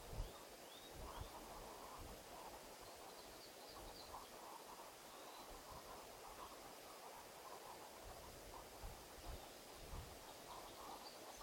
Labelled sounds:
Semicollared Flycatcher (Ficedula semitorquata)
- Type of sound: song